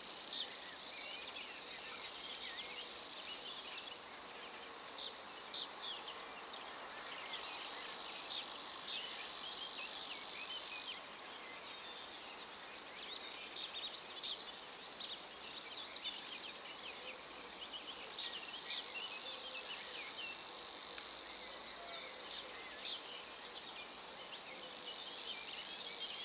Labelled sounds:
Savi's Warbler (Locustella luscinioides)